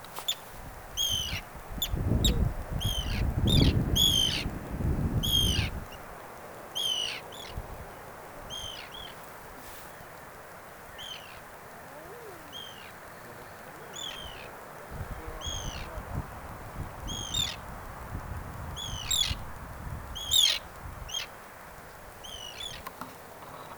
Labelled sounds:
Arctic Tern (Sterna paradisaea)
- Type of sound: call, flight call
- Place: Djúpivogur, Múlaþing, Iceland
- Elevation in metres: 10
- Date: 2022-05-29 15:44